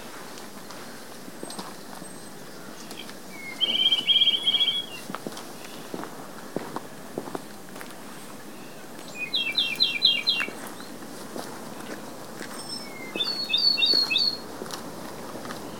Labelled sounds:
Ryukyu Robin (Larvivora komadori)
- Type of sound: song